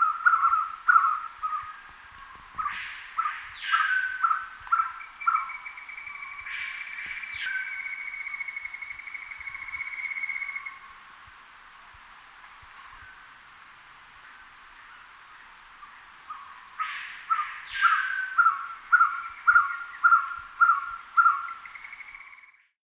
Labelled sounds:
Amazonian Trogon (Trogon ramonianus)